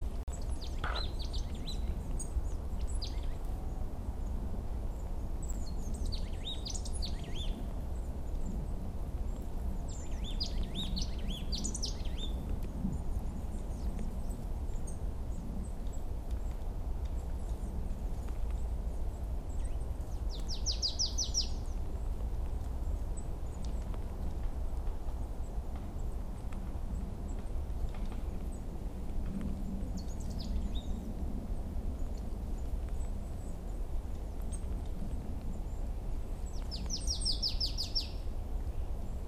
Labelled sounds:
Marsh Tit (Poecile palustris)
- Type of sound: song
- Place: Dahme-Spreewald (near Heidesee), Brandenburg, Germany
- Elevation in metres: 50
- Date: 2014-01-31 09:05